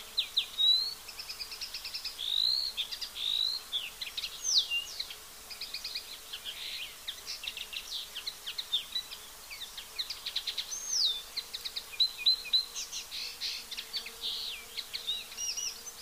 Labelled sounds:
Common Linnet (Linaria cannabina)